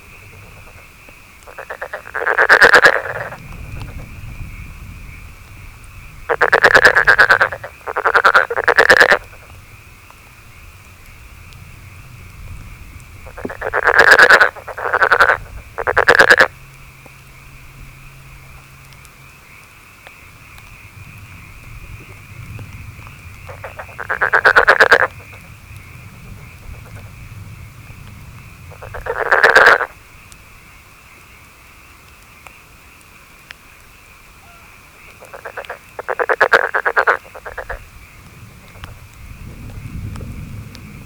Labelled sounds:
Dark-Spotted Frog (Pelophylax nigromaculatus)
- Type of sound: advertisement call